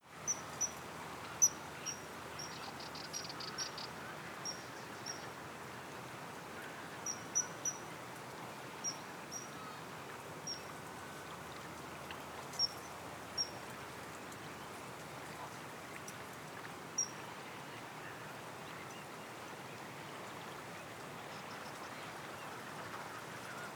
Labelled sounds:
Common Kingfisher (Alcedo atthis)
- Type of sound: call
- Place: Yumurtalık Lagünleri Milli Parkı (Halep çamı ormanı), Adana, Turkey
- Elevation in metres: 0
- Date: 2020-12-14 08:55